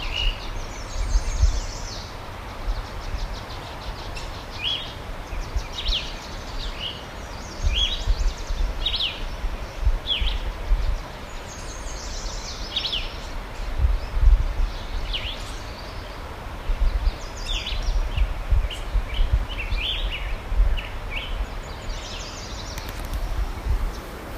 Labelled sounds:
Plumbeous Vireo (Vireo plumbeus)
- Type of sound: song